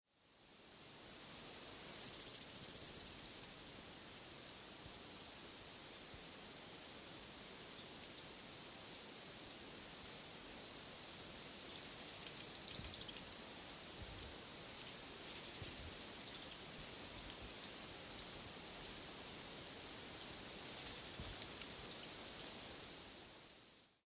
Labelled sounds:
Olivaceous Piculet (Picumnus olivaceus)
- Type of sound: song
- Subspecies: harterti
- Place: Esmeraldas: Reserva Jatun Sacha de Bilsa, Ecuador
- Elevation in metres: 550